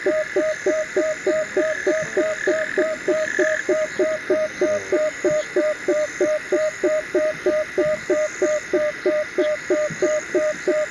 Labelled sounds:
Chestnut-headed Flufftail (Sarothrura lugens)
- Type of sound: song